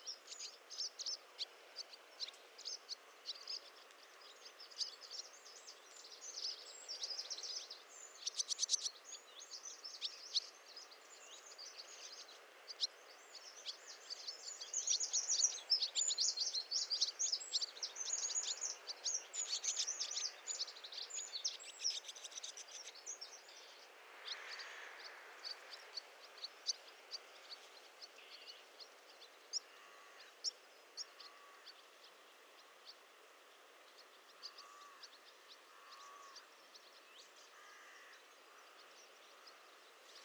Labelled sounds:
Barn Swallow (Hirundo rustica)
- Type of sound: flight call